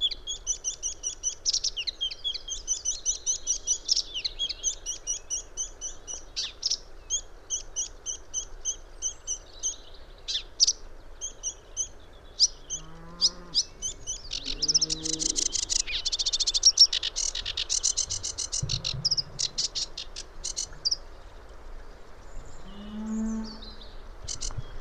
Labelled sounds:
Sedge Warbler (Acrocephalus schoenobaenus)